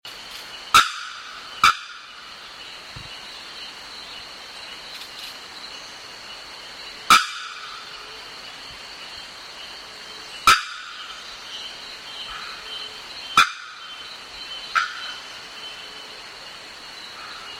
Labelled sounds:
Bearded Bellbird (Procnias averano)
- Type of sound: call
- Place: Asa Wright Nature Center, Trinidad & Tobago
- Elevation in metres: 500
- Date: 2008-07-25 9:00
- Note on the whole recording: Several birds can be heeard